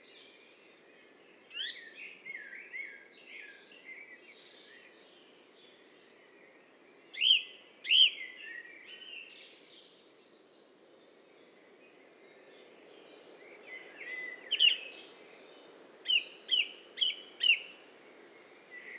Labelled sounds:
Song Thrush (Turdus philomelos)
- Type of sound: song